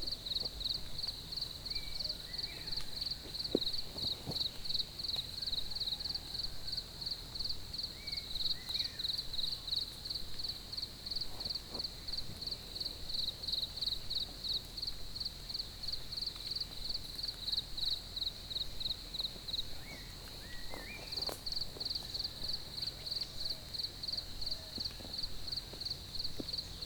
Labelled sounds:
Abbott's Babbler (Malacocincla abbotti)
- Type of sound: song